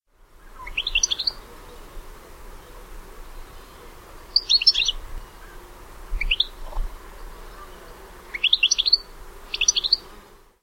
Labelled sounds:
European Goldfinch (Carduelis carduelis)
- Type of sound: call
- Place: Lucciana, Haute-Corse, Corse, France
- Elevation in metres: 0
- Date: 2011-04-03 07:00